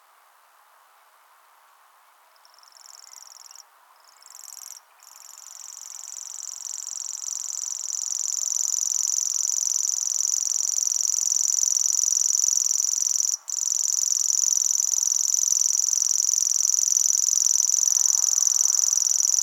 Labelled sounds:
Common Grasshopper Warbler (Locustella naevia)
- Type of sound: song
- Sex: male
- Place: V Åbackarna, Valley along Tommarpsån, Simrishamn, Skåne län, Sweden
- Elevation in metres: 10
- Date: 2023-05-09 21:50
- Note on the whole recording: Habitat: bushes, high grasses and low trees in the valley along the stream Tommarpsån. The bird was alone singing more or less constantly in the dark, sometimes more than one minute without stop. One or two thrush nightingales in the background. Distance to the bird less than 10 m, but I didn't see the bird